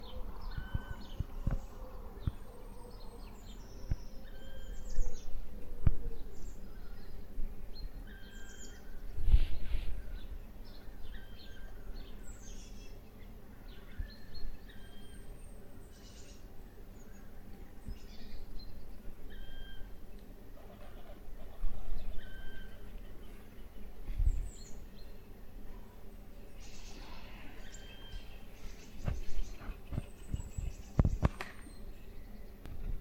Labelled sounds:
Black Woodpecker (Dryocopus martius)
- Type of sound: Call when bird is sitting / Sitzruf, call
- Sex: male
- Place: Peine (near Edemissen), Niedersachsen, Germany
- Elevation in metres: 50
- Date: 2021-01-24 11:55